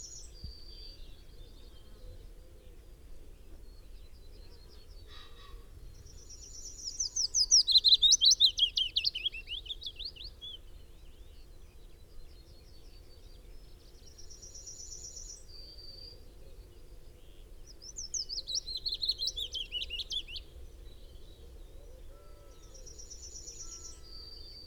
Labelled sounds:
Willow Warbler (Phylloscopus trochilus)
- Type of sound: song